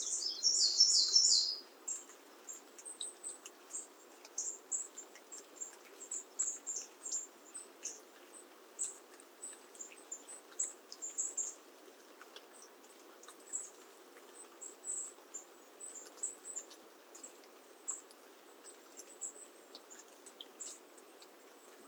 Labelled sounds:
Eurasian Nuthatch (Sitta europaea)
- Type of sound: call